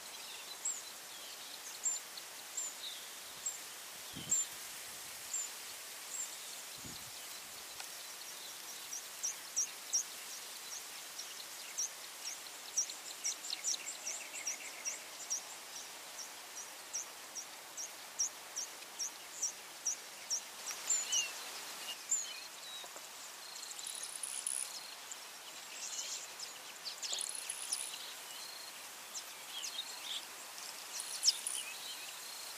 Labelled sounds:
Yellow Bishop (Euplectes capensis)
- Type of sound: call, song
- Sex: male
- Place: Grahamstown, Western District, Eastern Cape, South Africa
- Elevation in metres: 650
- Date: 2018-11-03 08:30